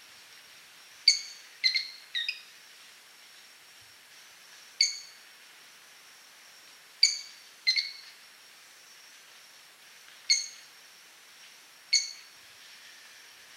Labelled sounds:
White-bellied Tody-Tyrant (Hemitriccus griseipectus)